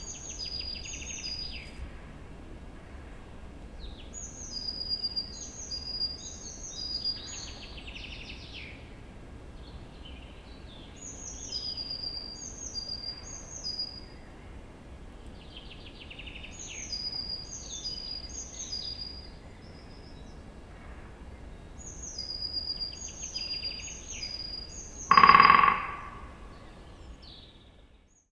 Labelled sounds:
Great Spotted Woodpecker (Dendrocopos major)
- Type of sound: drumming